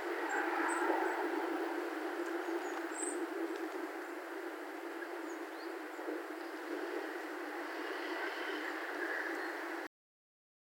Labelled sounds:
Common Blackbird (Turdus merula)
- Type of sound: call